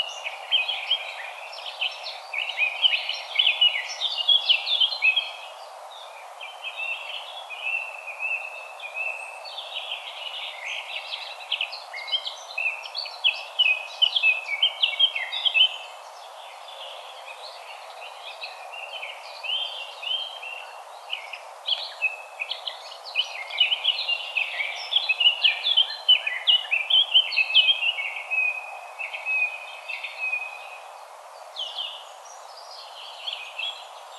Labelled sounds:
Eurasian Blackcap (Sylvia atricapilla)
- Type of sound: song